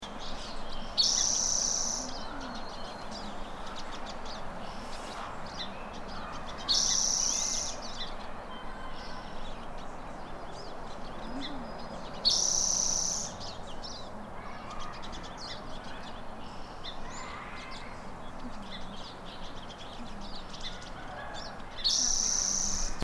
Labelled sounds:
Spotted Towhee (Pipilo maculatus)
- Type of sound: Recorded on a Marantz PMD661 recorder using a Sennheiser ME66 microphone. playback-used:no